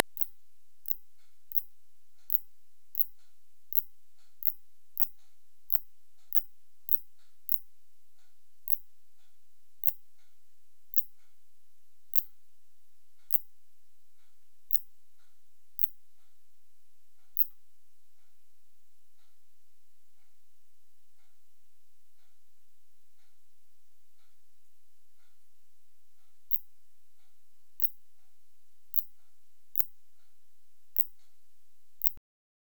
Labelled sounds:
Mediterranean Katydid (Phaneroptera nana)
- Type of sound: ? calling song
- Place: Baden-Württemberg, Heidelberg, 28 vii 2018, coll. Martina Heller, location:, Germany
- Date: 2018-08-01 03:28